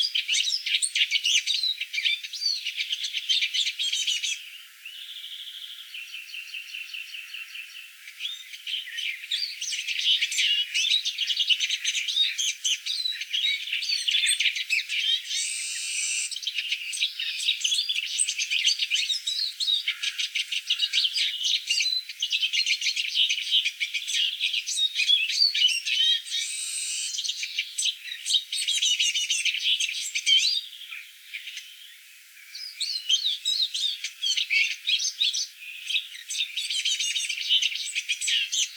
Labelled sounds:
Eurasian Siskin (Spinus spinus)
- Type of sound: song